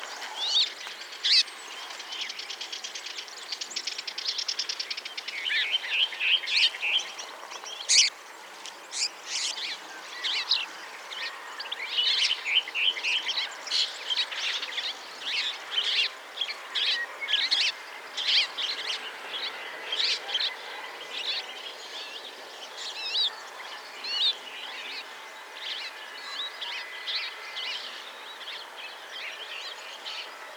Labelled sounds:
Rock Sparrow (Petronia petronia)
- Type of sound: alarm call, call, flight call
- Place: Poussan, Hérault, Occitanie, France
- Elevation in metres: 50
- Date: 2018-05-20 06:00